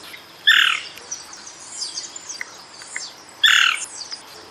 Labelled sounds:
Green-barred Woodpecker (Colaptes melanochloros)
- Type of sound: call
- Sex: male
- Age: adult
- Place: Taquaral de Goiás, Taquaral de Goiás, Goiás, Brazil
- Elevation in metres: 750
- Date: 2022-01-27 6:45